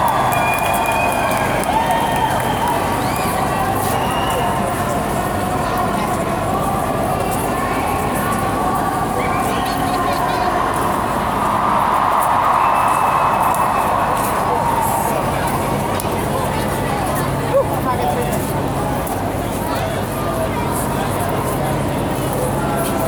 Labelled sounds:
Silver Gull (Chroicocephalus novaehollandiae)
- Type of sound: call